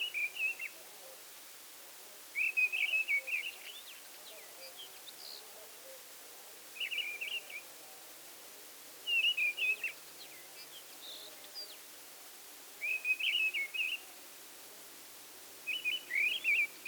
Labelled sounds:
Mistle Thrush (Turdus viscivorus)